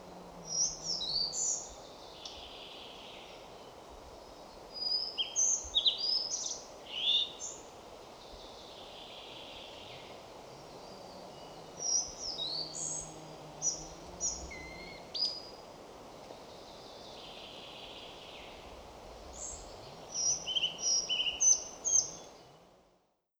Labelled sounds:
Collared Flycatcher (Ficedula albicollis)
- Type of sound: song